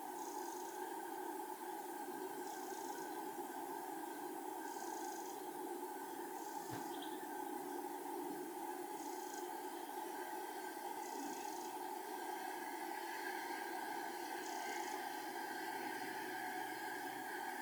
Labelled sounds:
Eurasian Wren (Troglodytes troglodytes)
- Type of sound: alarm call